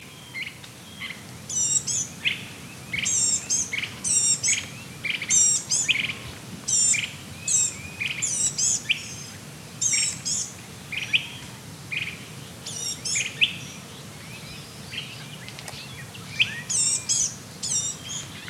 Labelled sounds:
Blue-grey Gnatcatcher (Polioptila caerulea)
- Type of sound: call
- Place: Playa de Oro Road, Colima, Mexico
- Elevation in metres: 0
- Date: 2002-03-28 09:00
- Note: ID certainty 100%. (Archiv. tape 143 side A track 41 seq. A)